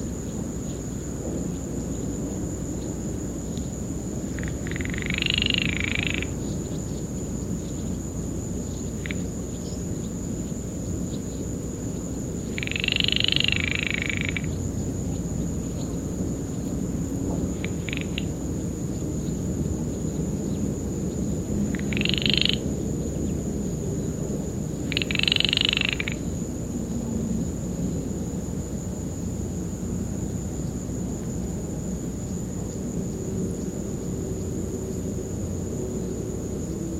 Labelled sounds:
Baillon's Crake (Zapornia pusilla)
- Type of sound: song